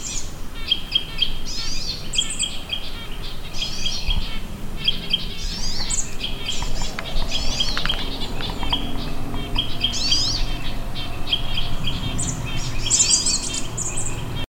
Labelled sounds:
Chestnut-backed Chickadee (Poecile rufescens)
- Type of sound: call